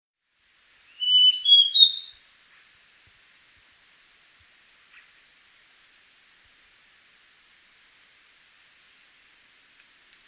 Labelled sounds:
Northern Chestnut-tailed Antbird (Sciaphylax castanea)
- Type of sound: song
- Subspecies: centunculorum
- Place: Allpahuayo - Mishana Reserve, Loreto, Peru
- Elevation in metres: 120
- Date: 2010-07-20 8:00